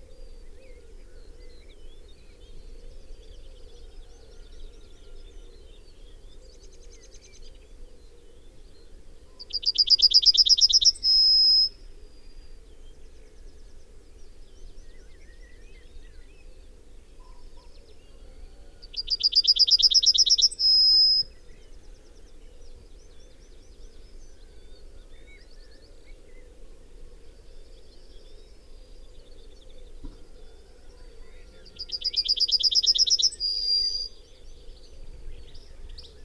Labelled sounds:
Yellowhammer (Emberiza citrinella)
- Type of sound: song